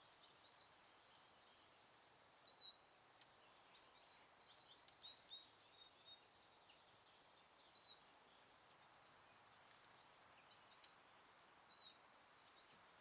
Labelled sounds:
Eurasian Siskin (Spinus spinus)